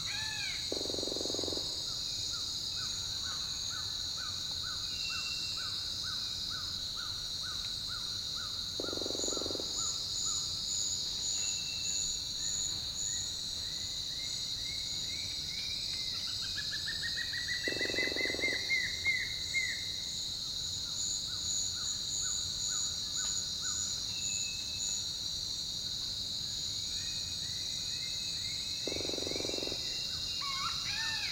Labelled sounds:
Scaly-breasted Woodpecker (Celeus grammicus)
- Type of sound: song